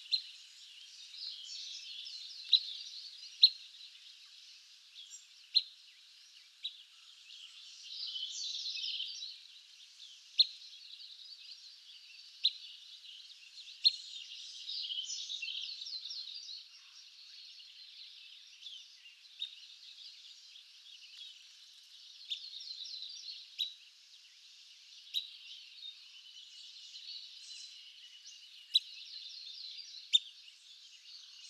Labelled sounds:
Hammond's Flycatcher (Empidonax hammondii)
- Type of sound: call